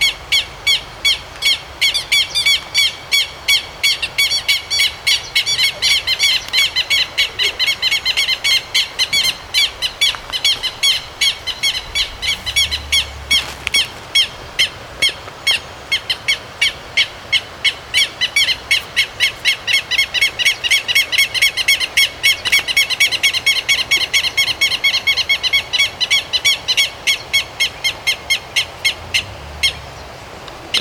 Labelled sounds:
Southern Lapwing (Vanellus chilensis)
- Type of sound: song